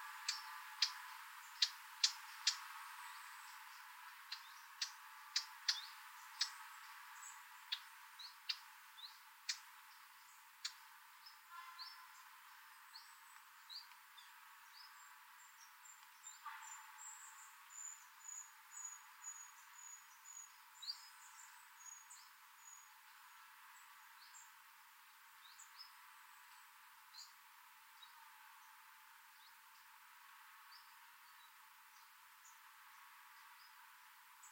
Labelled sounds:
Eurasian Wren (Troglodytes troglodytes)